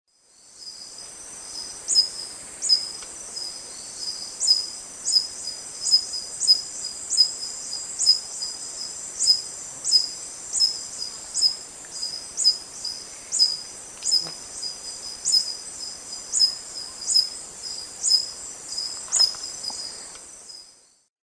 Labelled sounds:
Great-billed Hermit (Phaethornis malaris)
- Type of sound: song
- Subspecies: moorei
- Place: Pastaza: Kapawi area, left bank Río Pastaza, Ecuador
- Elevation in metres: 250